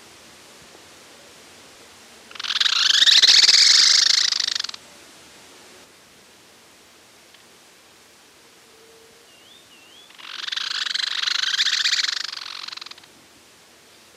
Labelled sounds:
Yellow-chinned Spinetail (Certhiaxis cinnamomeus)